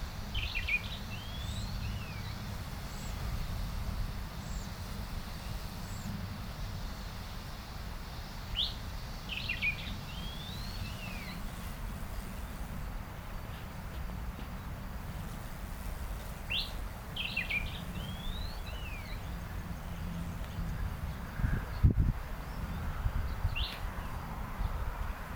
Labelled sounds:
Sombre Greenbul (Andropadus importunus)
- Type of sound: call